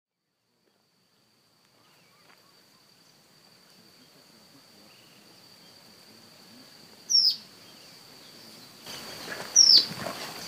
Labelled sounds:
Greenish Elaenia (Myiopagis viridicata)
- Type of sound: call
- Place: Gameleira de Goiás, Goiás, Brazil
- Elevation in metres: 1100
- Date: 2017-12-28 07:30